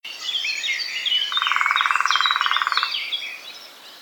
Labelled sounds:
Lesser Spotted Woodpecker (Dryobates minor)
- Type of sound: drumming
- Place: Geel, Antwerpen, Vlaanderen, Belgium
- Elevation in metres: 20
- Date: 2018-04-16 07:50